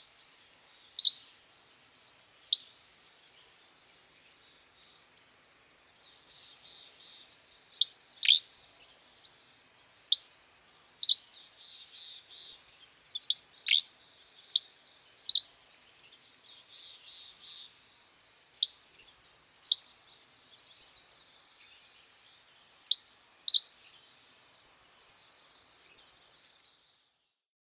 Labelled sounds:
American Dusky Flycatcher (Empidonax oberholseri)
- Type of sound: song